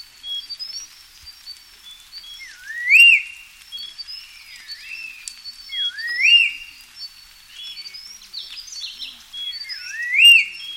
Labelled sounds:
Red-winged Laughingthrush (Trochalopteron formosum)
- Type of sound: song